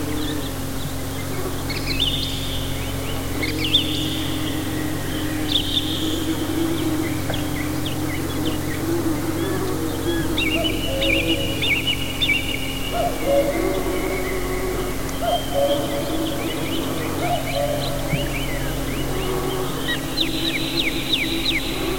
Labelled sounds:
Common Cuckoo (Cuculus canorus)
- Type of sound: song
- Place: Takenetorp, Högboda, Värmland, Sweden
- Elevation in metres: 150
- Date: 1997-05-17 09:00